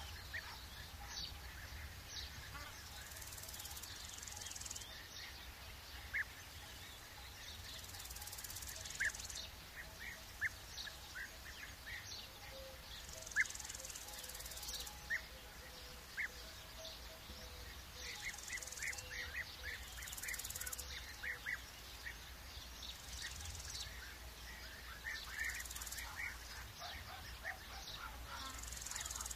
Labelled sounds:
European Bee-eater (Merops apiaster)